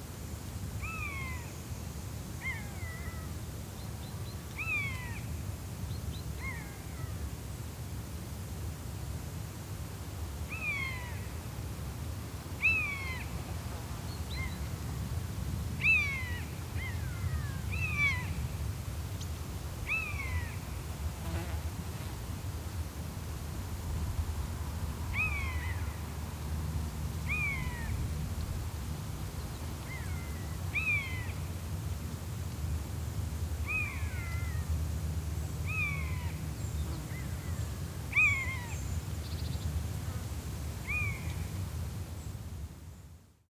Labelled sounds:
Common Buzzard (Buteo buteo)
- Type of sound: flight call